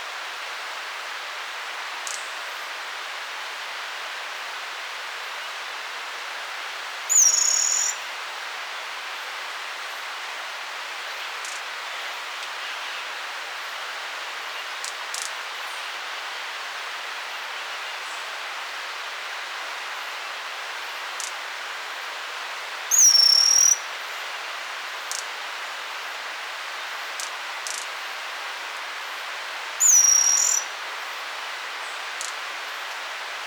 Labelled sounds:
Bronze-olive Pygmy Tyrant (Pseudotriccus pelzelni)
- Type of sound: song